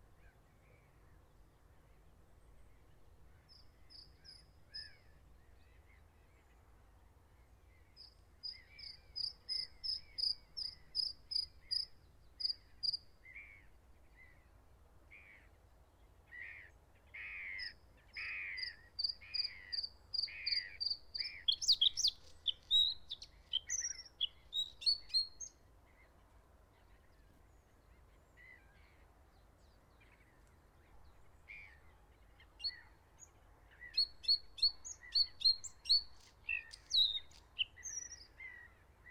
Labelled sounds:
Bluethroat (Luscinia svecica)
- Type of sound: song